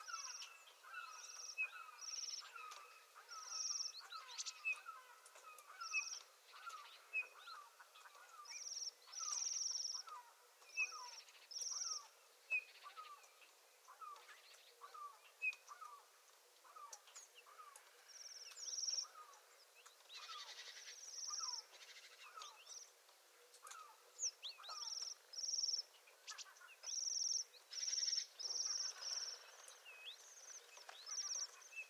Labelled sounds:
Bohemian Waxwing (Bombycilla garrulus)
- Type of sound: song
- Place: Straumsbukta SNI, Norway
- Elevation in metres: 10
- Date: 2015-02-22 08:00